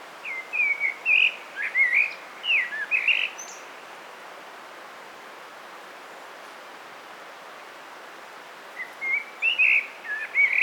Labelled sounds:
Common Blackbird (Turdus merula)
- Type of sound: song